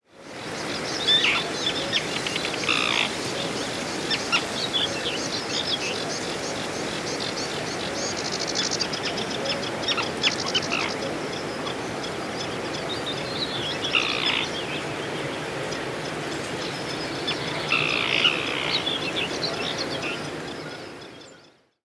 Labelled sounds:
Common Tern (Sterna hirundo)
- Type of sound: call
- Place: Sala Municipality, Västmanland County, Sweden
- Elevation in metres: 60
- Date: 2022-06-06 05:30